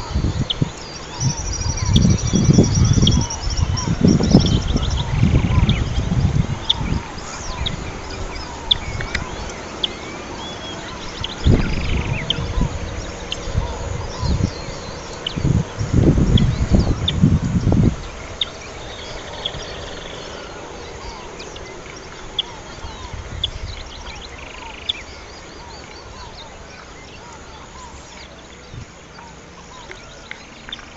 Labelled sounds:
Rusty-flanked Crake (Laterallus levraudi)
- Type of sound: call